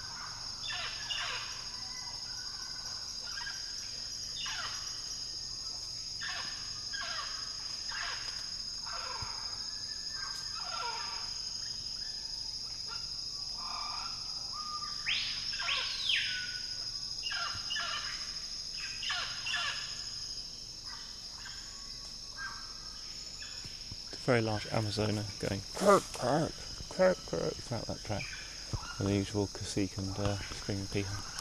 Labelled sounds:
Southern Mealy Amazon (Amazona farinosa)